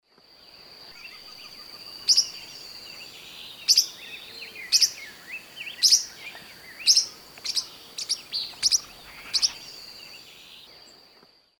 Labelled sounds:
Pacific Parrotlet (Forpus coelestis)
- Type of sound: flight call
- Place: Loja: Macará-Zapotillo road, Ecuador
- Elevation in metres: 600